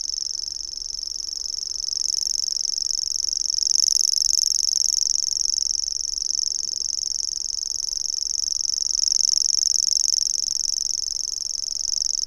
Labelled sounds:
Common Grasshopper Warbler (Locustella naevia)
- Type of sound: song